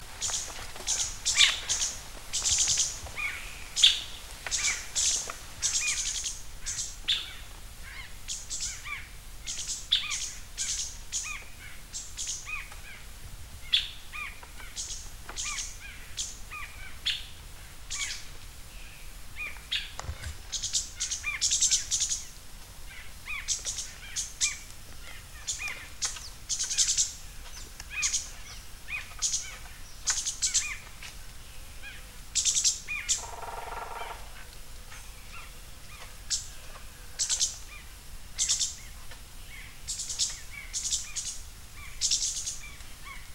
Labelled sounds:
Star-throated Antwren (Rhopias gularis)
- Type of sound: call
- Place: Intervales National Park, Sao Paulo, Brazil
- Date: 2004-08-04 16:30